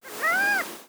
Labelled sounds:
California Quail (Callipepla californica)
- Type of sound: call
- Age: adult
- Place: Cerro La Campana - Santa Cecilia, Chile
- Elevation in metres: 360
- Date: 2024-01-21 19:30
- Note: ZOOM0001_Tr1 - Codorniz californiana - Llamado.wav